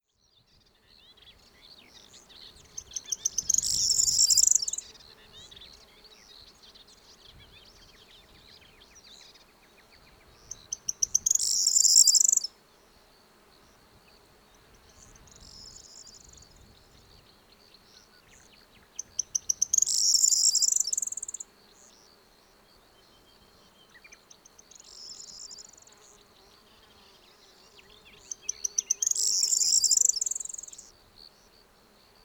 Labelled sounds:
Corn Bunting (Emberiza calandra)
- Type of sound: song
- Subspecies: calandra
- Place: Hammam Bourguiba, Ain Draham, Jendouba, Tunisia
- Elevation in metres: 190
- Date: 2015-05-14 09:00